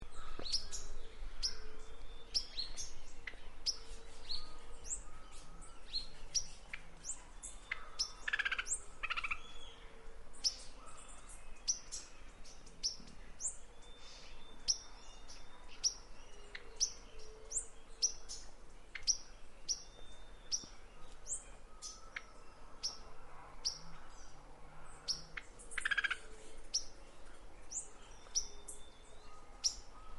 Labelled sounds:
Rusty-fronted Tody-Flycatcher (Poecilotriccus latirostris)
- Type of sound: call, song
- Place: Pantanal Wildlife Center, MT, Brazil
- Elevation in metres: 110
- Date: 2011-09-03 07:18
- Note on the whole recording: Pik calls and whinny songs. Habitat is tropical deciduous woodland